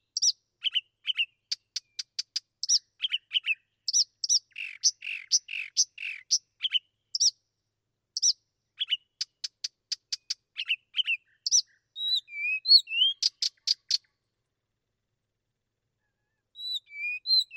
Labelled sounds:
Blyth's Reed Warbler (Acrocephalus dumetorum)
- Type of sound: song